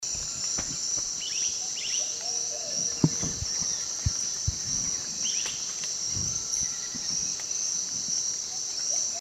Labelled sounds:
Yellow-throated Flycatcher (Conopias parvus)
- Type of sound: song
- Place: Maues, state of Amazonas, Brazil
- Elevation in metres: 70
- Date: 2009-03-01 08:00